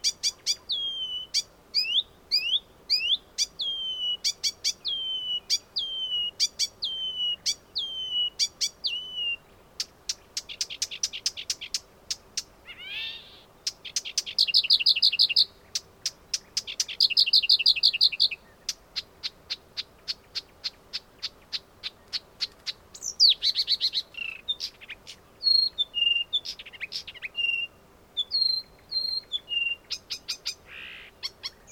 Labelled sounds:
Blyth's Reed Warbler (Acrocephalus dumetorum)
- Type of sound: song